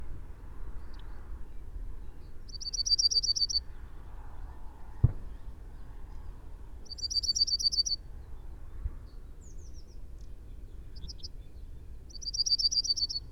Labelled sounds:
Yellowhammer (Emberiza citrinella)
- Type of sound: song
- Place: Ryedale District (near West Lutton), North Yorkshire, England, United Kingdom
- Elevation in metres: 100
- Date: 2015-03-13 07:22